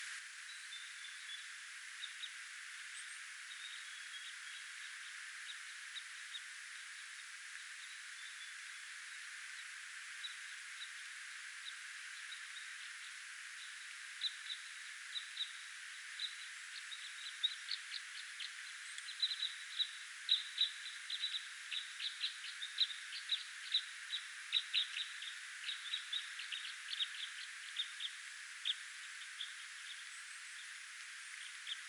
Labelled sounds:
Red Crossbill (Loxia curvirostra)
- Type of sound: flight call, song
- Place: Siebentischwald, Augsburg, Bavarian Swabia, Bavaria(katta 1), Germany
- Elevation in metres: 500
- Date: 2016-02-10 07:00
- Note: in mixed forest -- sound was trapped -- " Loxia curvirostra,song-element & flight call "